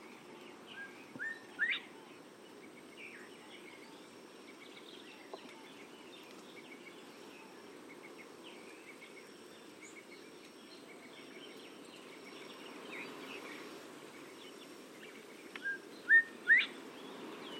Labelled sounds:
Crested Bobwhite (Colinus cristatus)
- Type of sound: song
- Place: Riohacha, La Guajira, Colombia
- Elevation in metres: 0
- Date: 2016-12-11 09:00